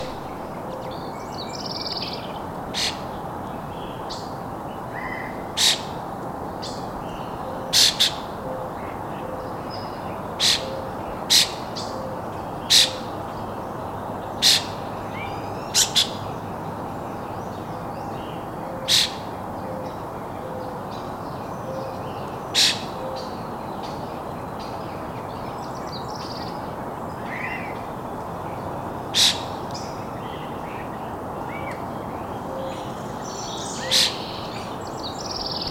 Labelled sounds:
Common Starling (Sturnus vulgaris)
- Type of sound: call
- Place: Wood Duck Lake, West Sacramento, Yolo County, California, United States
- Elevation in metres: 10
- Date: 2016-05-29 08:00